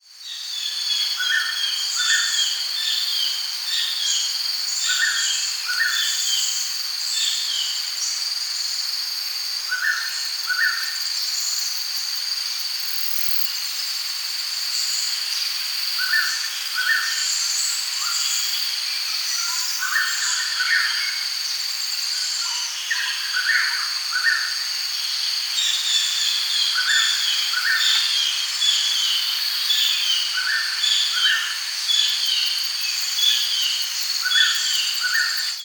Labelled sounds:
Blue-winged Pitta (Pitta moluccensis)
- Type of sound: song
- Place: Chek Jawa, Pulau Ubin, Singapore
- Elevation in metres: 30
- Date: 2021-07-10 08:00